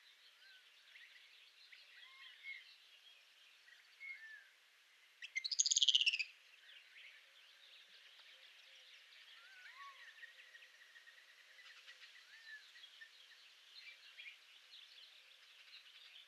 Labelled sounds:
Thick-billed Kingbird (Tyrannus crassirostris)
- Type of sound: call